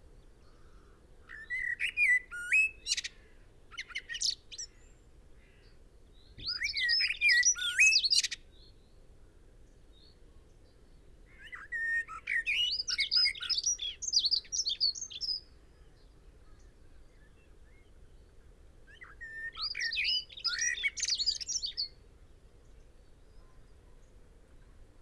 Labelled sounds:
Common Blackbird (Turdus merula)